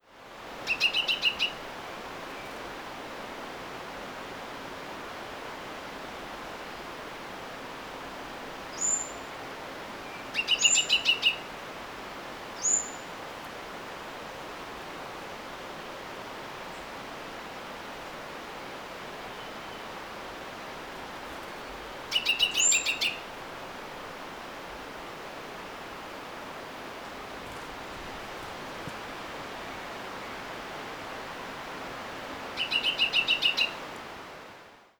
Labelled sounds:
Common Chaffinch (Fringilla coelebs)
- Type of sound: call
- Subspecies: maderensis
- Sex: male
- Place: Madeira, Portugal
- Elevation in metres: 800
- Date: 2016-04-29 13:10